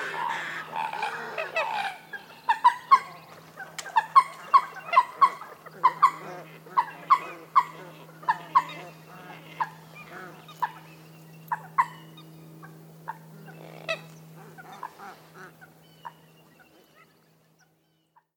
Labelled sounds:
Common Gallinule (Gallinula galeata)
- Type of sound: call